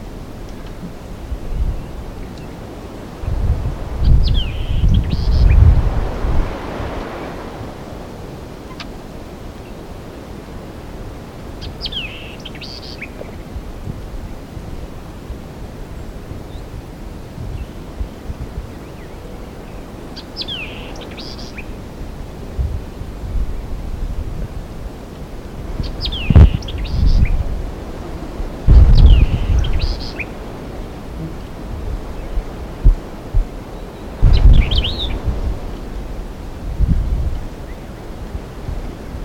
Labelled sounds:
White-eyed Vireo (Vireo griseus)
- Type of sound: song